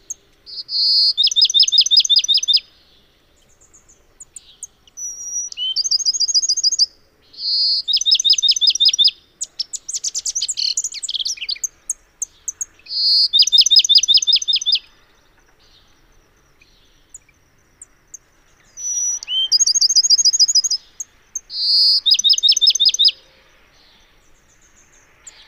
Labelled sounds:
Bachman's Sparrow (Peucaea aestivalis)